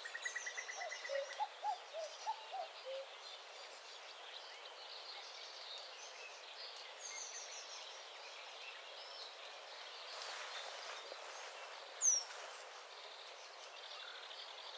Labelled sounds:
Eurasian Penduline Tit (Remiz pendulinus)
- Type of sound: call